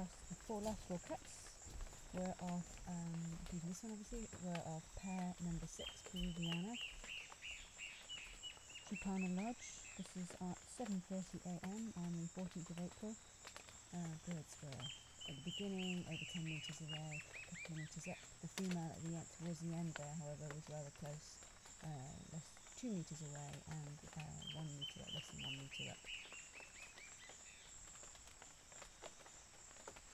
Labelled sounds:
Peruvian Warbling Antbird (Hypocnemis peruviana)
- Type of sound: song